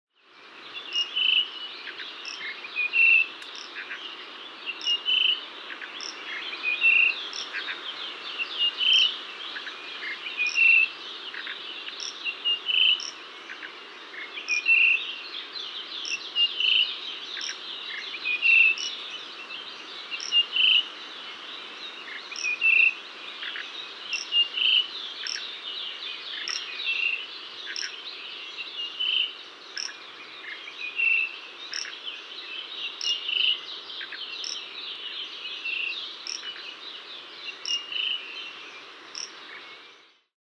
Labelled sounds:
White-starred Robin (Pogonocichla stellata)
- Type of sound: song
- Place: Chowo forest, Nyika NP, Zambia
- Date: 2017-12-09 04:45